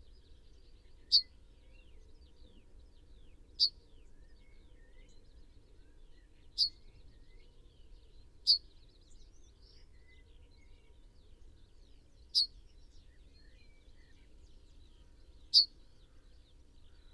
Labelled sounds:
Yellowhammer (Emberiza citrinella)
- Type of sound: call